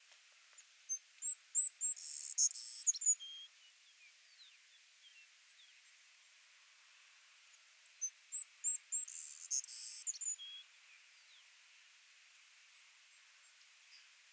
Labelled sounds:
Savannah Sparrow (Passerculus sandwichensis)
- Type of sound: song
- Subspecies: atratus
- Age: adult
- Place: Topolobampo, Ahome, Sinaloa, Mexico
- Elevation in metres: 40
- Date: 2020-04-08 07:00